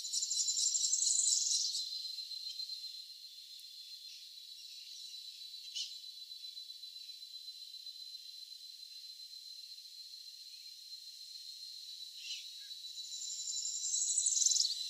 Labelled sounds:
Tropical Parula (Setophaga pitiayumi)
- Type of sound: song